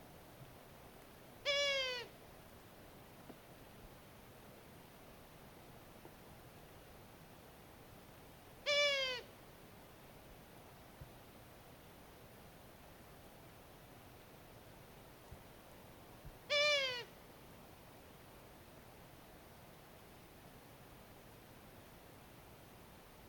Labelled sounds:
Long-eared Owl (Asio otus)
- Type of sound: call, song
- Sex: female
- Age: adult
- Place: Great Britain (near Ramsey Heights), Cambridgeshire, England, United Kingdom
- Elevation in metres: 0
- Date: 2021-06-04 23:00
- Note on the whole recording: Female 'singing' persistently for a long time from a favoured tree. Only seen as silhouette flying away